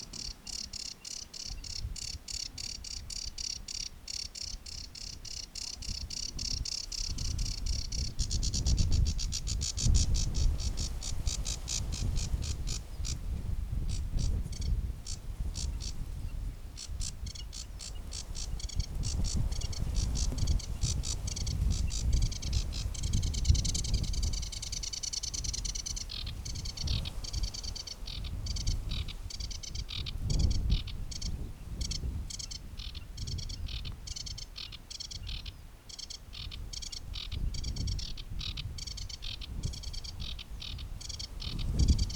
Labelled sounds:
Sedge Warbler (Acrocephalus schoenobaenus)
- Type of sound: song
- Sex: male
- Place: Gmina Trzcianne, Powiat moniecki, podlaskie, Poland
- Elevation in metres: 100
- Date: 2022-05-22 08:30